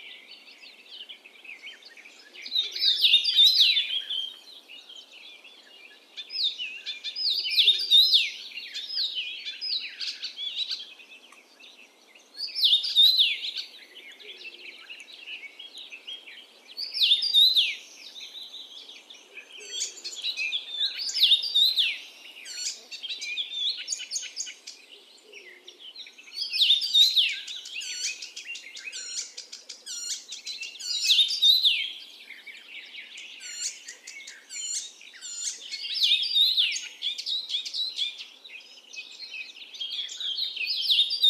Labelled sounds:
Common Rosefinch (Carpodacus erythrinus)
- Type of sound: song